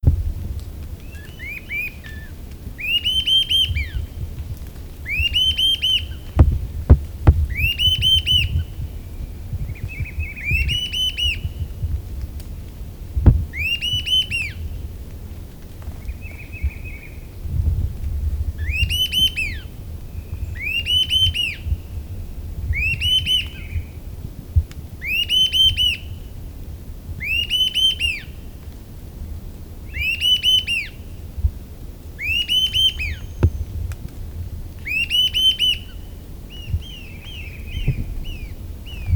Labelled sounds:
Sibilant Sirystes (Sirystes sibilator)
- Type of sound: song
- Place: Parque Natural Municipal do Açude da Concórdia - Valença - RJ, Brazil
- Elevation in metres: 750
- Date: 2021-07-28 12:07